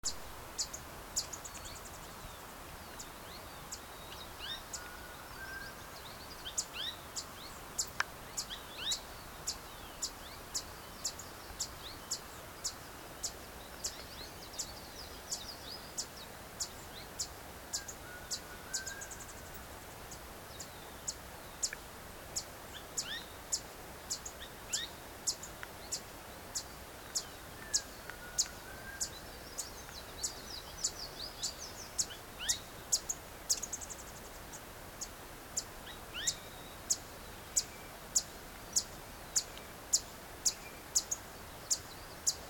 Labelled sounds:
Common Bush Tanager (Chlorospingus flavopectus)
- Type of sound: song
- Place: San Pedro de los Milagros, Antioquia, Colombia
- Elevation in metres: 2500
- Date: 2021-02-18 06:16